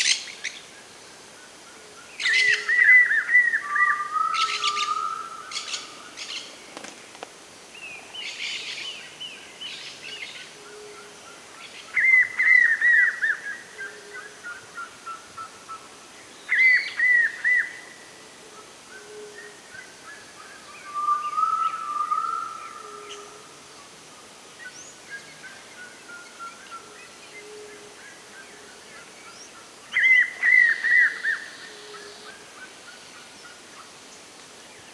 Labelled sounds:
Chaco Puffbird (Nystalus striatipectus)
- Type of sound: song